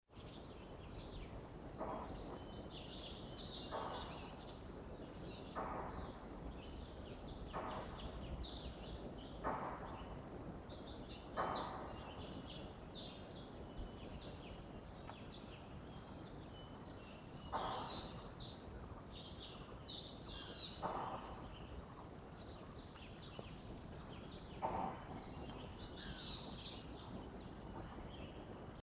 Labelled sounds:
White-bellied Erpornis (Erpornis zantholeuca)
- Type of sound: call, song
- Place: Tashiding, West Sikkim, India
- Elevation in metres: 1400
- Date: 2017-05-27 11:27